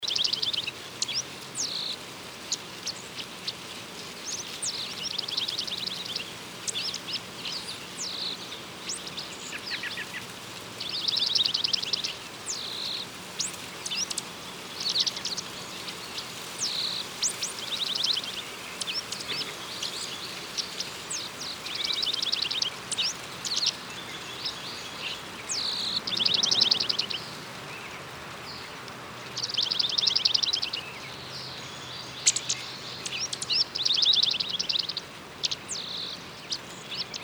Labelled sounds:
Dark-eyed Junco (Junco hyemalis)
- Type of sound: call, song
- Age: adult
- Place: Brookline, Hillsborough County, New Hampshire, United States
- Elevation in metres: 70
- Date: 2021-03-27 09:30